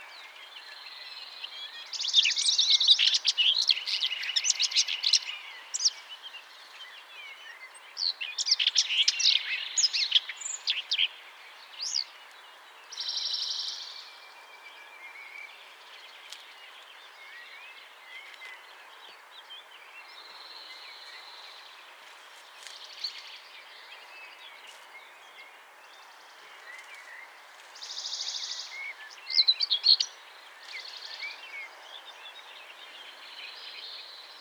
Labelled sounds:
Common Whitethroat (Curruca communis)